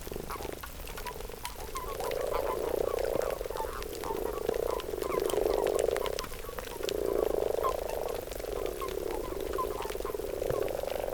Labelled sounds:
Common Frog (Rana temporaria)
- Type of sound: advertisement call